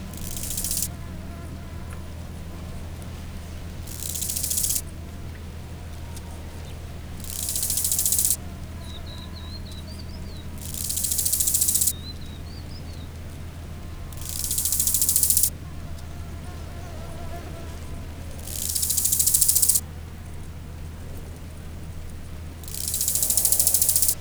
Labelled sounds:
Aegean Match Grasshopper (Ochrilidia pruinosa)
- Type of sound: calling song
- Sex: male
- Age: adult
- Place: Rhodos, coastal area 2km S of Charaki, 2007-06-03 loc1, Greece
- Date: 2007-06-03
- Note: coll RK